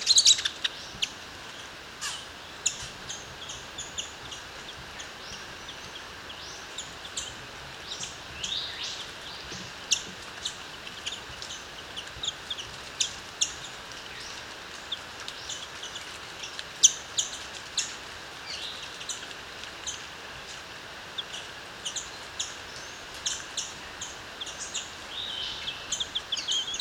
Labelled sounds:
Strong-billed Honeyeater (Melithreptus validirostris)
- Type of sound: song